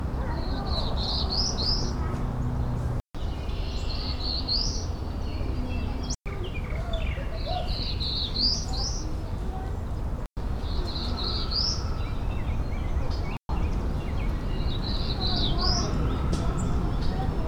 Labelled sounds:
Black-throated Blue Warbler (Setophaga caerulescens)
- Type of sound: song
- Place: Haldimand (near Cayuga), Haldimand County, Ontario, Canada
- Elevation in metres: 170
- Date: 2016-05-11 11:40
- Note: Recorded by Risha. Original recording edited to include only the Black-throated Blue Warbler songs